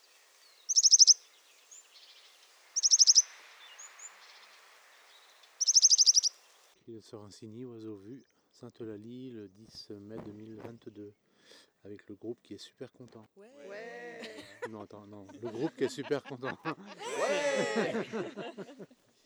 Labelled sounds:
European Serin (Serinus serinus)
- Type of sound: song
- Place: Arrondissement de Prades (near Arboussols), Pyrénées-Orientales, Occitanie, Sainte Eulalie, France
- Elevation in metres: 650
- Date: 2022-05-10 13:47